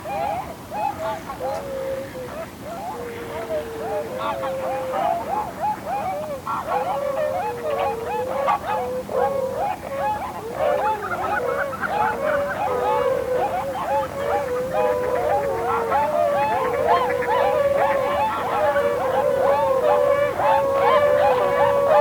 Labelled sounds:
Tundra Swan (Cygnus columbianus)
- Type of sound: call, flight call
- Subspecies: bewickii
- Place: Essen, Antwerpen, Vlaanderen, Belgium
- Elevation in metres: 20
- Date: 2020-12-13 09:00